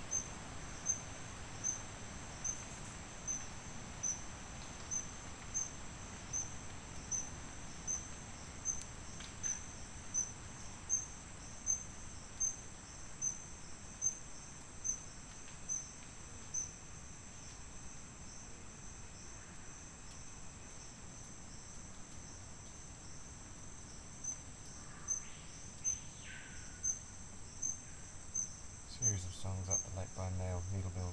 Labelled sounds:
Needle-billed Hermit (Phaethornis philippii)
- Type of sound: song